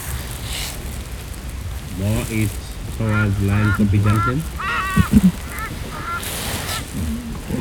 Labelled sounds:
Hadada Ibis (Bostrychia hagedash)
- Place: Karongwe PGR, Mopani District Municipality, Limpopo, South Africa
- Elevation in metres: 500
- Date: 2022-07-06 07:38